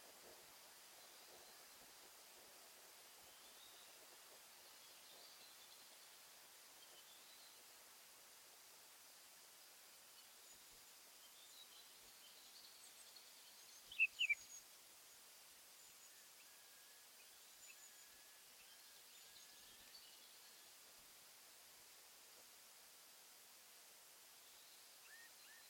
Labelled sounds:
Semicollared Flycatcher (Ficedula semitorquata)
- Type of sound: song